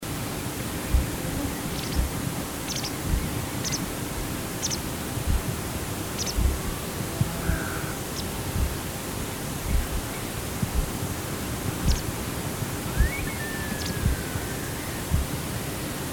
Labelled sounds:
White Wagtail (Motacilla alba)
- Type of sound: flight call
- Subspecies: alba
- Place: Oulu, Finland
- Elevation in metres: 0
- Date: 1982-06-27
- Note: Ref. tape B 37-41